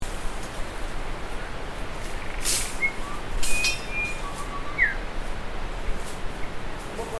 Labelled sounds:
Antioquia Wren (Thryophilus sernai)
- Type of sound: song
- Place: Liborina, Antioquia, Colombia
- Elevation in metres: 440
- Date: 2017-06-19 16:00
- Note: Male heard in forest interior, singing and foraging undergrowth. It was captured in mist net (2 times, two different individuals) and It seems to be quite common in the place. Recording distance was 10 meters